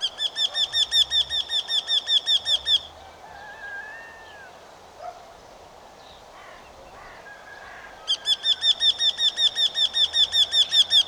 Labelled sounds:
Eurasian Wryneck (Jynx torquilla)
- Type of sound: song